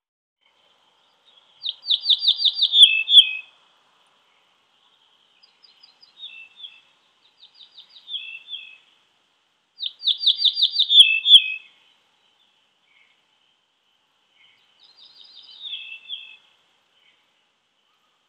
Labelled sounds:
Ortolan Bunting (Emberiza hortulana)
- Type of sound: Song